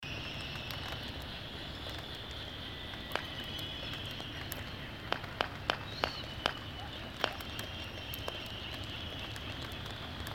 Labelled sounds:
Laysan Albatross (Phoebastria immutabilis)
- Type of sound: bill clappering
- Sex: female, male
- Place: Sand Island Midway Atoll, United States
- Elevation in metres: 10
- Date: 1997-12-24 05:00
- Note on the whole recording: Laysan albatross colony ... soundscape ... open mic ... drizzling ... recorded Bravo Barracks